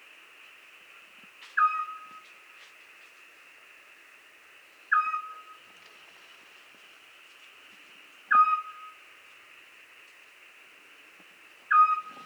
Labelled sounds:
Eurasian Scops Owl (Otus scops)
- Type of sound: song